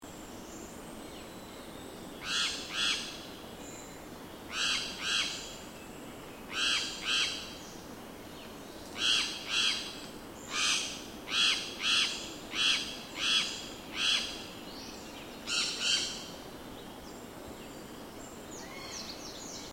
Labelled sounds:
Blue-crowned Racket-tail (Prioniturus discurus)
- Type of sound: call
- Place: Negros; Mt. Canlaon, Philippines
- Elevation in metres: 850
- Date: 2010-05-01